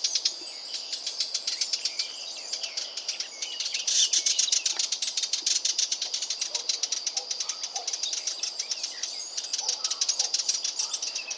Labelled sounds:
Sardinian Warbler (Curruca melanocephala)
- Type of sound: alarm call